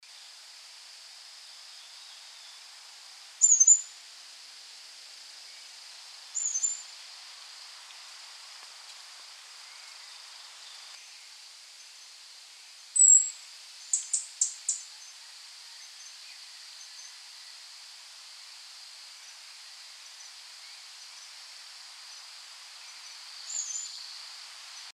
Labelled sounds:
Red-keeled Flowerpecker (Dicaeum australe)
- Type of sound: call
- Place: Nug-As Forest, Alcoy, Cebu, Central Visayas, Philippines
- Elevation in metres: 750
- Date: 2020-02-29 11:57